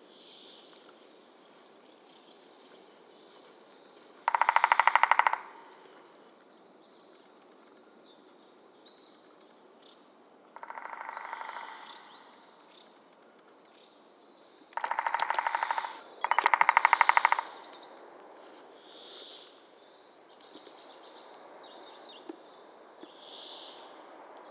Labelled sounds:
Eurasian Three-toed Woodpecker (Picoides tridactylus)
- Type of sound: drumming